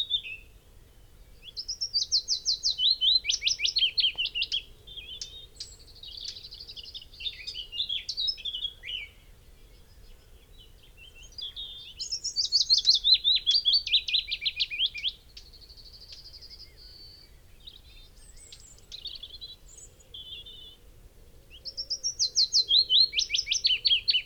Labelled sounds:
Willow Warbler (Phylloscopus trochilus)
- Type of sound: song